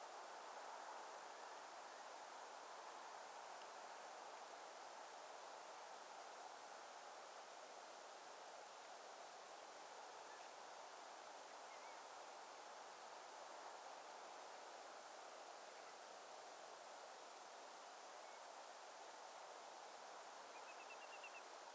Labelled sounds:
Eurasian Whimbrel (Numenius phaeopus)
- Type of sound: nocturnal flight call